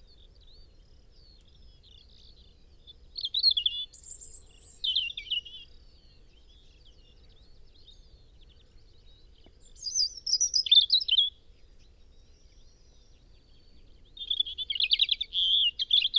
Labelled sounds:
European Robin (Erithacus rubecula)
- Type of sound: song